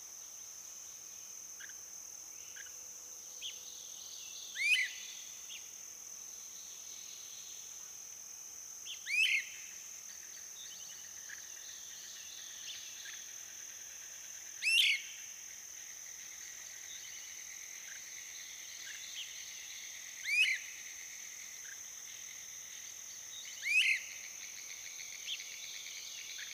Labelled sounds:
Great Crested Flycatcher (Myiarchus crinitus)
- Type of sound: dawn song